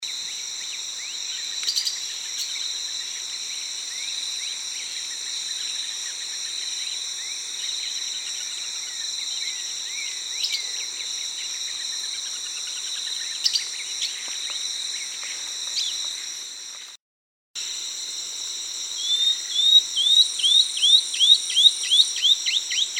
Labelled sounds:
Common Scale-backed Antbird (Willisornis poecilinotus)
- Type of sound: call, song
- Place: Parque Nacional da Amazônia, Brazil
- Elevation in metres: 50
- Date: 2000-09-08 11:57